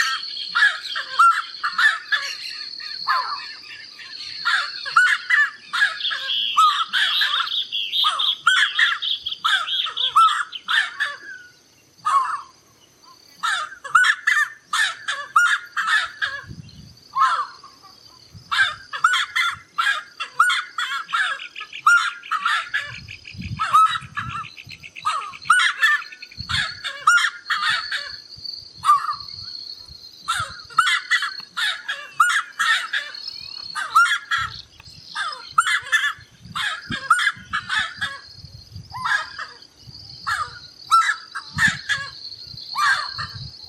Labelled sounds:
Giant Wood Rail (Aramides ypecaha)
- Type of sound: song